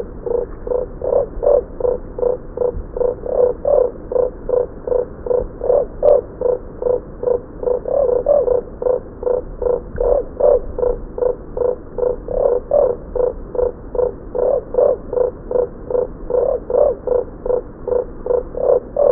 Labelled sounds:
Tanimbar Boobook (Ninox forbesi)
- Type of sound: song